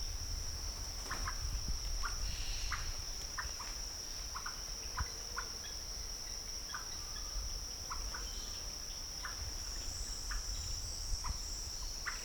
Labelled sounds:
Sao Tome Thrush (Turdus olivaceofuscus)
- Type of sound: call